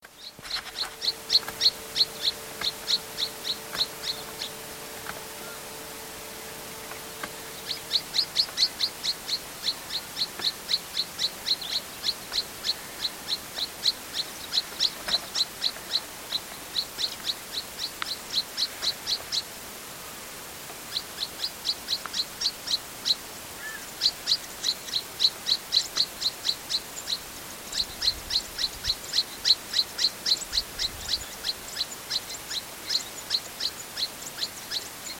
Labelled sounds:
Levaillant's Cisticola (Cisticola tinniens)
- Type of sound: call
- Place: Graaff-Reinet, Western District, Eastern Cape, South Africa
- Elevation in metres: 800
- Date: 2017-10-28 09:00